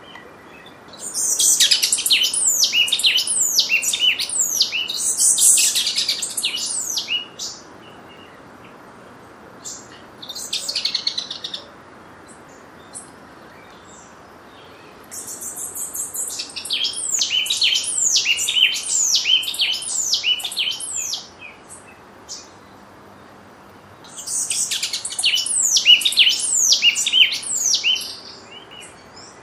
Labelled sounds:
Grey-headed Tanager (Eucometis penicillata)
- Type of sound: song
- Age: adult
- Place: Setor Samambaia, mata seca, perto da UFG-Agronomia, Goiânia-Goiás, Brazil
- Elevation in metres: 750
- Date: 2020-06-03 7:27